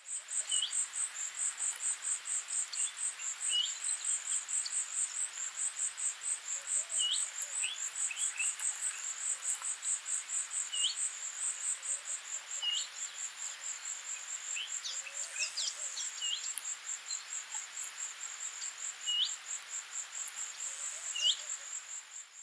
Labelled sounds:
Willow Warbler (Phylloscopus trochilus)
- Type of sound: call
- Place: Kati, Koulikoro, Mali
- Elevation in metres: 550
- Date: 2018-10-28 09:30